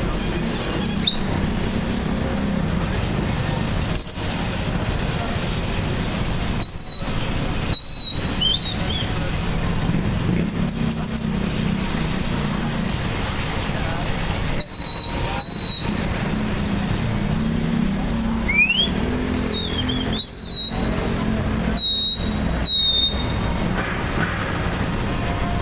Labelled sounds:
Great-tailed Grackle (Quiscalus mexicanus)
- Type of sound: call